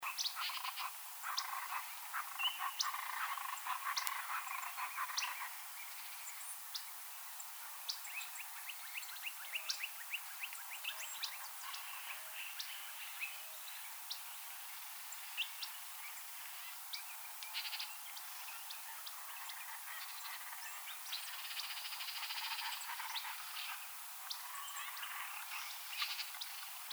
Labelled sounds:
Streak-backed Oriole (Icterus pustulatus)
- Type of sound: call, subsong
- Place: Guiengola ruins, NW of Tehuantepec, Oaxaca, Mexico
- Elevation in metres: 90
- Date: 2000-03-15 08:00
- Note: Chatter, 'tuip' and musical subsong from bird in dense deciduous thorn scrub